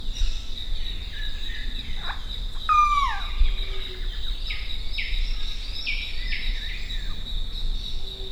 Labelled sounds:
Black-headed Berryeater (Carpornis melanocephala)
- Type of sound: song
- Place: Macarani, Bahia, Brazil
- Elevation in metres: 320
- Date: 2016-09-14 15:30